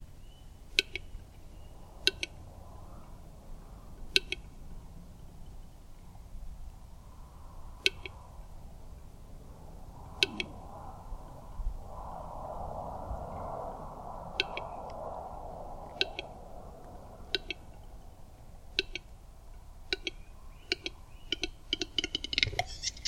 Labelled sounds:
Western Capercaillie (Tetrao urogallus)
- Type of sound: song
- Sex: male
- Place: Jönköping, Jönköpings län, Sweden
- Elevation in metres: 220
- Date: 2016-04-23 04:00